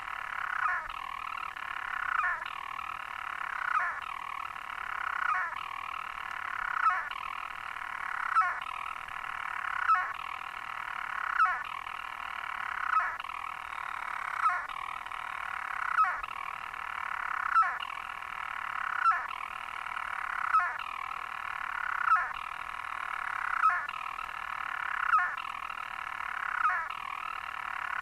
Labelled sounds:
European Storm Petrel (Hydrobates pelagicus)
- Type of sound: song